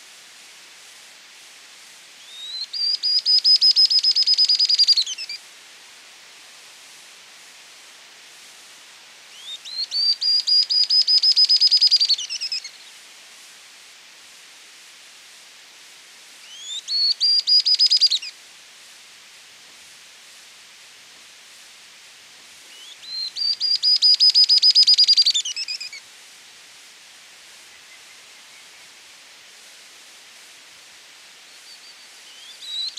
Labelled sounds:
Itatiaia Spinetail (Asthenes moreirae)
- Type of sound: song